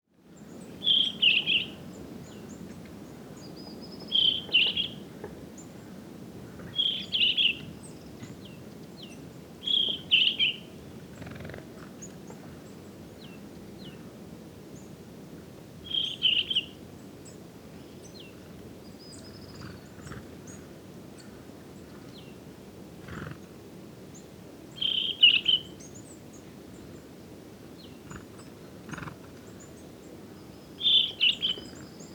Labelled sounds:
Himalayan Bluetail (Tarsiger rufilatus)
- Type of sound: song
- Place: Langtang National Park (near Sing Gompa), Rasuwa, Bagmati Province, Nepal
- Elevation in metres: 3500
- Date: 2023-03-07 09:30